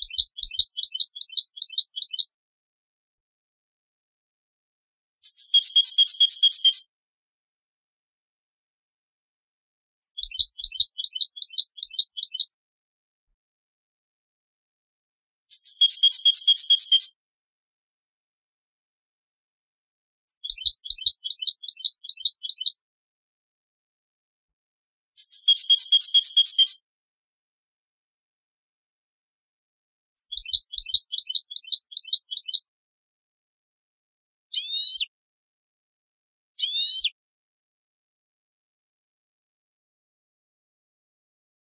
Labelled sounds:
European Goldfinch (Carduelis carduelis)
- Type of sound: song